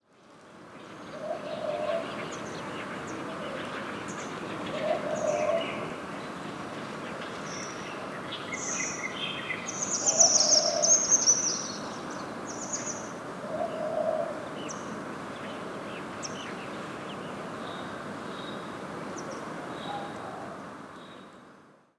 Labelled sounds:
Grey Wagtail (Motacilla cinerea)
- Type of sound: call, flight call, subsong, flight song
- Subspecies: cinerea
- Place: Tianlin Community, Shanghai, China
- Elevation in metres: 10
- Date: 2022-11-22 09:10